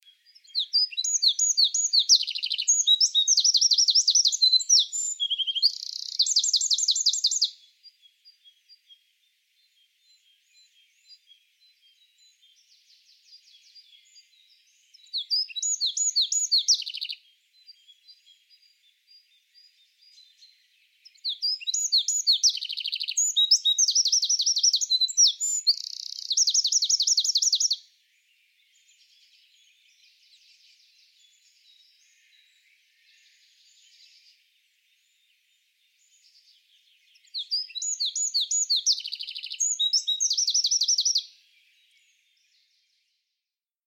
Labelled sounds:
Eurasian Wren (Troglodytes troglodytes)
- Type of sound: song
- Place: Bern BE, Switzerland
- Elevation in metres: 550
- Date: 2014-04-10 06:30